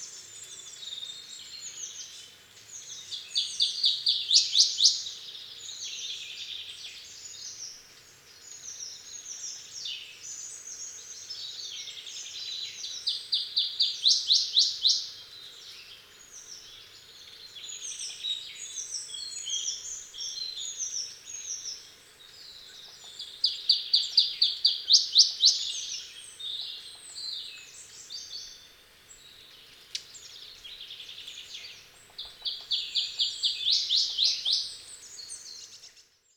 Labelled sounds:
Iberian Chiffchaff (Phylloscopus ibericus)
- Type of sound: song